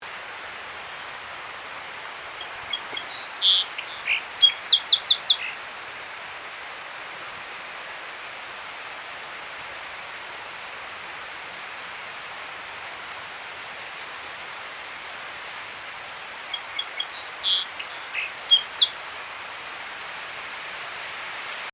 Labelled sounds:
Song Sparrow (Melospiza melodia)
- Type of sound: song
- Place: Tama (near Burlington), Des Moines, Iowa, United States
- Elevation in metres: 220
- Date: 2017-08-03 08:30
- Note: Atop a hedgerow bordering tall grass prairie, about 15ft away